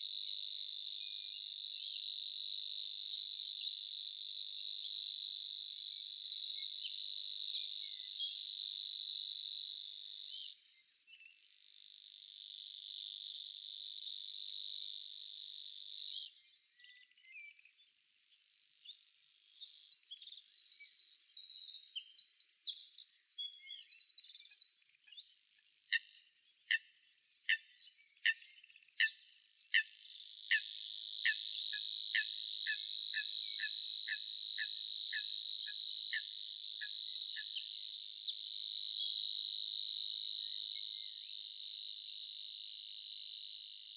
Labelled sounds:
Savi's Warbler (Locustella luscinioides)
- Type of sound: song